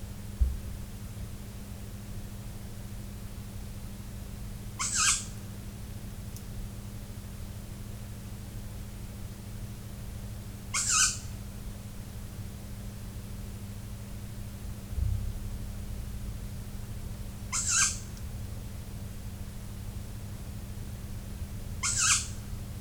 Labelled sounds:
Tawny Owl (Strix aluco)
- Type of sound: begging call